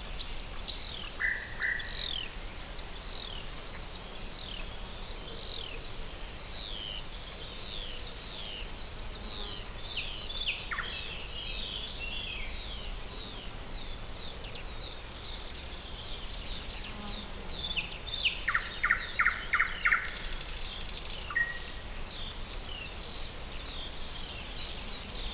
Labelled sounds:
Thrush Nightingale (Luscinia luscinia)
- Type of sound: song